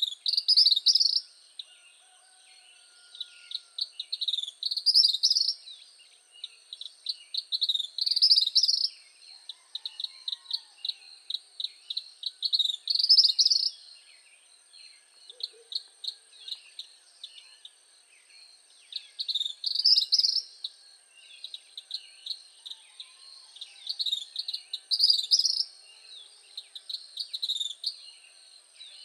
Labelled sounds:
Tropical Kingbird (Tyrannus melancholicus)
- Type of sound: dawn song